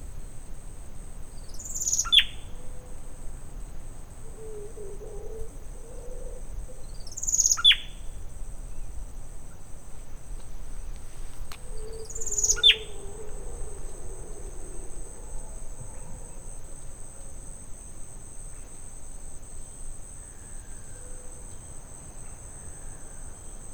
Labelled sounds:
Bay Wren (Cantorchilus nigricapillus)
- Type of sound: song